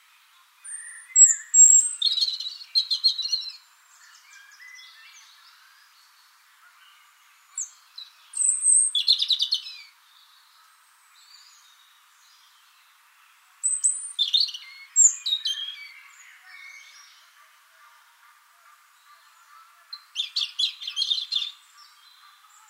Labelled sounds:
European Robin (Erithacus rubecula)
- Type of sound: song